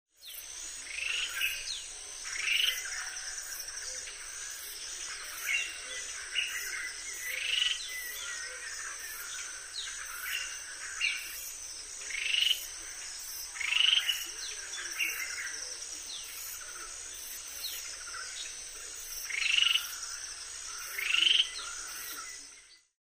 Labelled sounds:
Plain Greenbul (Eurillas curvirostris)